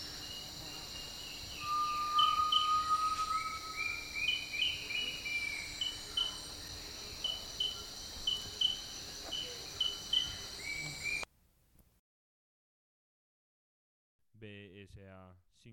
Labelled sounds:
Citron-bellied Attila (Attila citriniventris)